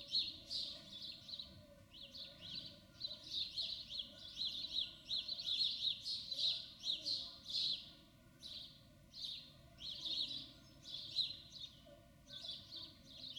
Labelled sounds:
House Sparrow (Passer domesticus)